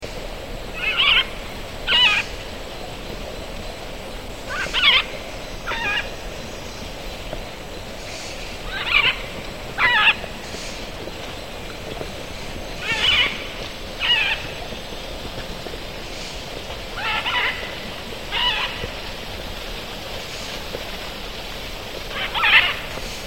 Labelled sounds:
Red-and-green Macaw (Ara chloropterus)
- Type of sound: flight call
- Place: Serranía Pilón, Pilón Lajas Biosphere Reserve, Beni, Bolivia
- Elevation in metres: 350
- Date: 1997-04-09 14:37
- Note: A pair. High up